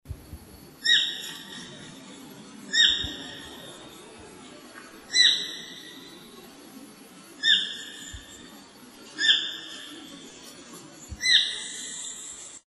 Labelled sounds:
Sulawesi Drongo (Dicrurus montanus)
- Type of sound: call
- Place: Tangkoko Nature Reserve, Sulawesi, Indonesia
- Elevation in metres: 500
- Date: 2007-08-04 09:27